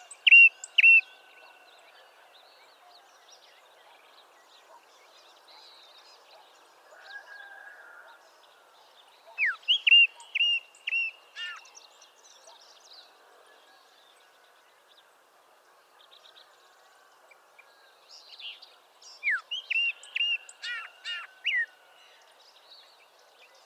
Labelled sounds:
Blue Mockingbird (Melanotis caerulescens)
- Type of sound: song